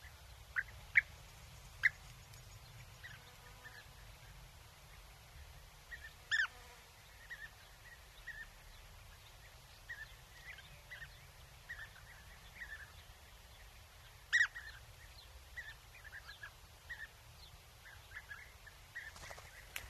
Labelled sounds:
European Bee-eater (Merops apiaster)